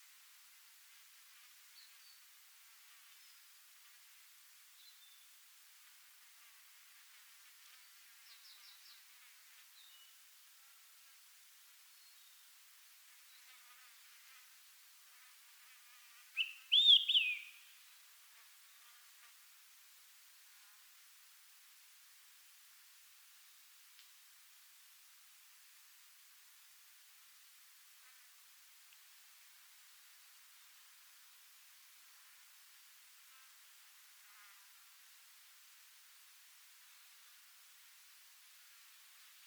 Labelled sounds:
Olive-sided Flycatcher (Contopus cooperi)
- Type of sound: song